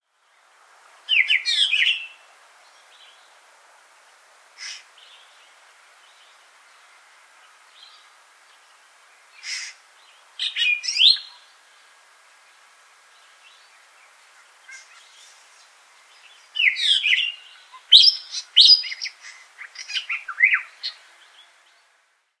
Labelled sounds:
Black-bellied Starling (Notopholia corusca)
- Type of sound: song
- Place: Port Alfred, Eastern Cape, South Africa
- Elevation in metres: 0
- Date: 2021-05-31 11:56